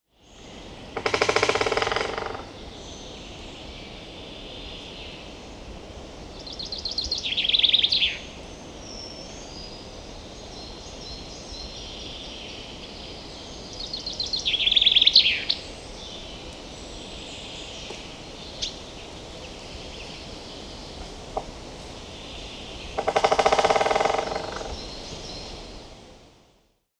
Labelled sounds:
White-backed Woodpecker (Dendrocopos leucotos)
- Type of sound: drumming
- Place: Pidhirne, Irshavs'kyi district, Zakarpattia Oblast, Ukraine
- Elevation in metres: 850
- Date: 2023-05-07 17:00